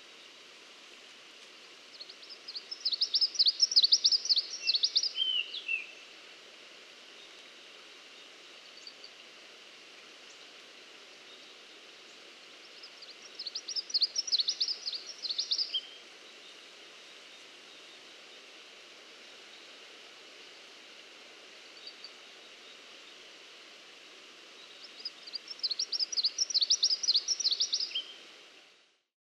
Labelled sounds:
Victorin's Warbler (Cryptillas victorini)
- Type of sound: song